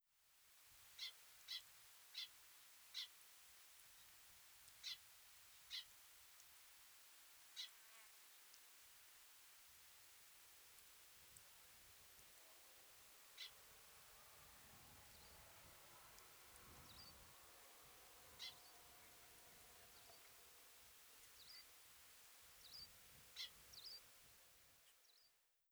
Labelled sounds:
Trumpeter Finch (Bucanetes githagineus)
- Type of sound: call
- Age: adult
- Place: Isla de Lanzarote (near Teguise), Las Palmas, Canarias, Spain
- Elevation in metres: 70
- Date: 2023-02-07 10:30